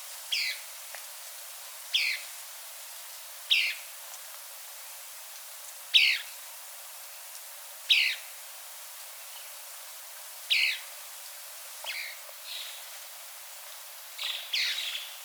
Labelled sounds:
Belted Flycatcher (Xenotriccus callizonus)
- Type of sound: call